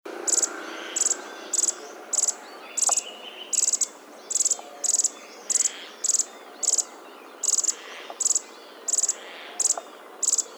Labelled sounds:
Chestnut-vented Nuthatch (Sitta nagaensis)
- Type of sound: call
- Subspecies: grisiventris
- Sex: male
- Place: east of Ho Tuyen Lam Lake, Dalat Plateau, Lam Ha District, Lâm Đồng, Vietnam
- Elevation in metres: 1500
- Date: 2014-03-09 07:17